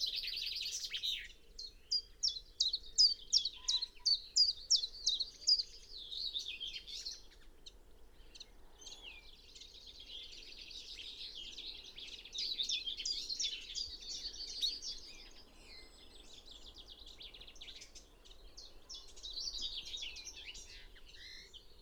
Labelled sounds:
Common Chiffchaff (Phylloscopus collybita)
- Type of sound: song